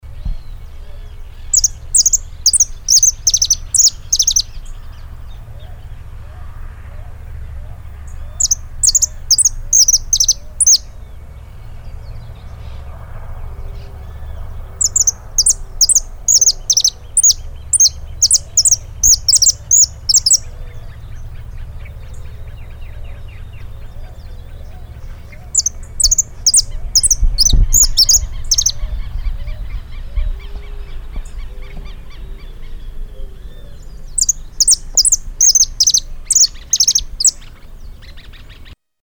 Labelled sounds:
Saffron Finch (Sicalis flaveola)
- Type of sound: song
- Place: North-east of La Para, Mar Chiquita, Córdoba, Argentina
- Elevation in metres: 80
- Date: 2004-12-19 10:00
- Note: A finch with streaks that is what my notes state